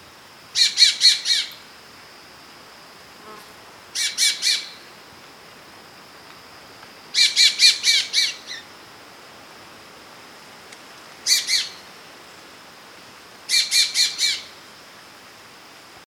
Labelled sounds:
Silvery-throated Jay (Cyanolyca argentigula)
- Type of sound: call